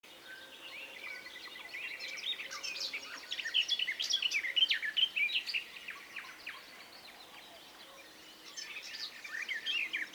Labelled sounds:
Garden Warbler (Sylvia borin)
- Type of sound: song
- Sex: male
- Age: adult
- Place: Yamanchurino, Yalchiksky District, Chuvashia Republic, Russian Federation
- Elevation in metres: 100
- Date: 2023-05-26 08:30